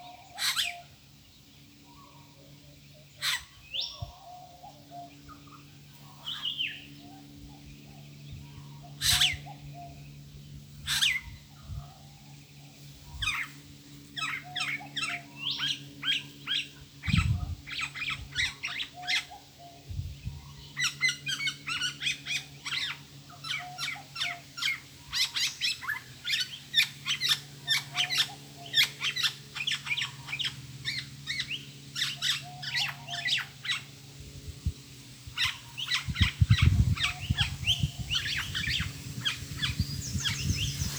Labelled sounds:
Olive-backed Oriole (Oriolus sagittatus)
- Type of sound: song
- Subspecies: affinis
- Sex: male
- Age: adult
- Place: Leanyer, City of Darwin, Northern Territory, Australia
- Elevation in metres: 10
- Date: 2023-08-12 08:00
- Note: single male singing from low tree